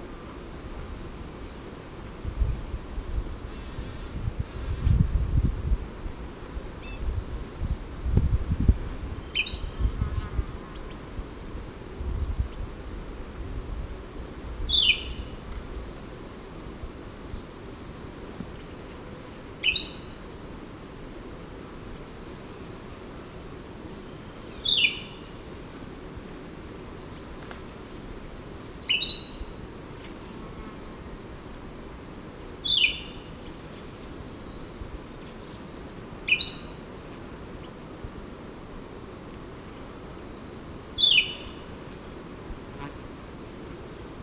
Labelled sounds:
Andean Solitaire (Myadestes ralloides)
- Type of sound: song